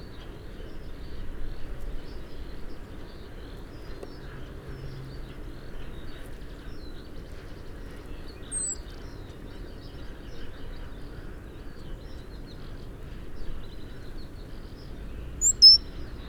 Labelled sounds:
Great Tit (Parus major)
- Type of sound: call